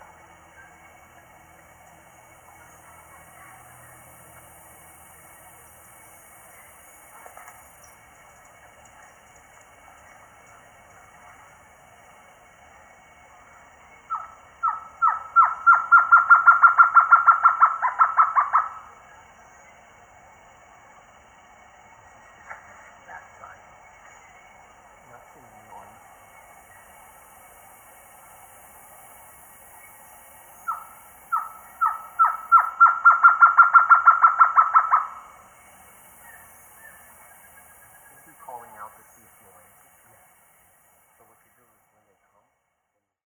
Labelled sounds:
Baird's Trogon (Trogon bairdii)
- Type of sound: song